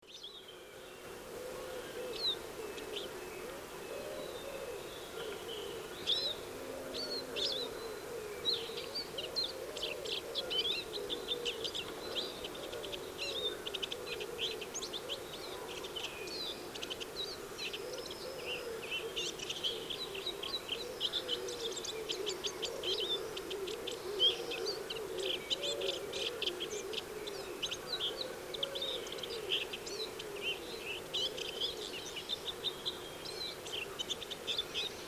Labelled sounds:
Eurasian Siskin (Spinus spinus)
- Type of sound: song
- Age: adult
- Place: Great Britain (near Trimpley), Worcestershire, England, United Kingdom
- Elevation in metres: 60
- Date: 2021-02-28 07:00
- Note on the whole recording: No modification or filters